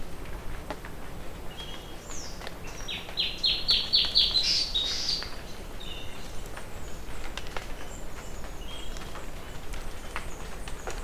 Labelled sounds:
East Andean Antbird (Drymophila caudata)
- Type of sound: song
- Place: San Juan de Villalobos, Road to Mandiyaco River, Santa Rosa, Cauca, Colombia
- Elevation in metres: 1900
- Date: 2016-02-20 11:30
- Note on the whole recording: One single male was sight, voice recognition was very easy, also, the presence of Bamboo /Chusquea sp at these elevation confirm the ID